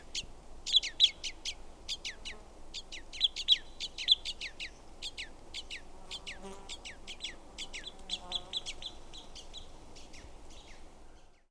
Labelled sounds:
Parrot Crossbill (Loxia pytyopsittacus)
- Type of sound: call, flight call
- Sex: female, male
- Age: juvenile
- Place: Kåddis, Umeå, Västerbottens län, Sweden
- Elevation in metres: 60
- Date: 2018-07-17 09:00